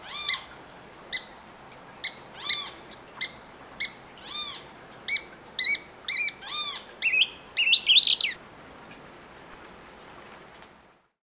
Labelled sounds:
Couch's Kingbird (Tyrannus couchii)
- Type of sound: call